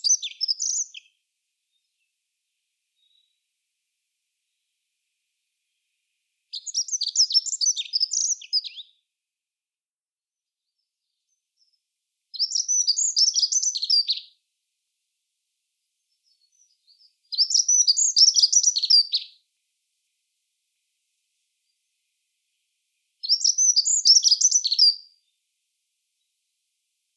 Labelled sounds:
Dunnock (Prunella modularis)
- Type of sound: song